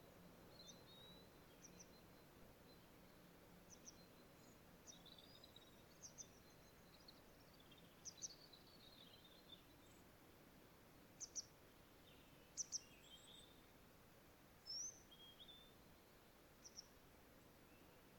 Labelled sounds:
Grey Wagtail (Motacilla cinerea)
- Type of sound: flight call
- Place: Wauchope Forest, Scottish Borders, United Kingdom
- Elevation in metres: 300
- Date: 2022-03-28 17:45